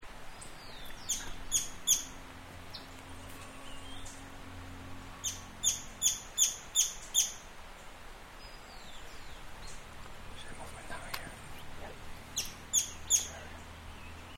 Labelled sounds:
Streak-capped Treehunter (Thripadectes virgaticeps)
- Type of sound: song
- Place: Vereda La Linea, Apia, Risaralda, Colombia
- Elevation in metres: 1985
- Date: 2011-12-07 10:00